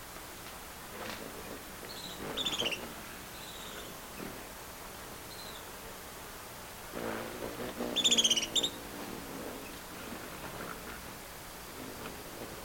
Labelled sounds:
White-booted Racket-tail (Ocreatus underwoodii)
- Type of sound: call
- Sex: male
- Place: Parque Regional Barbas-Bremen, Filandia, Quindio. Sector Barbas, Colombia
- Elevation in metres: 1800
- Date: 2009-06-24 09:00
- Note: Ref: PNR Barbas 005B 1744. Bosque montano bajo. Vocalización Natural. Grabaciones realizadas junto con Pedro Jose Cardona Camacho